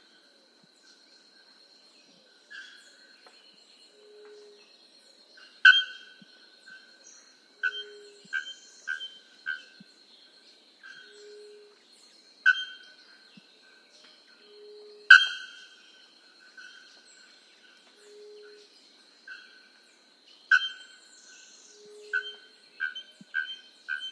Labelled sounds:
Bare-throated Bellbird (Procnias nudicollis)
- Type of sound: song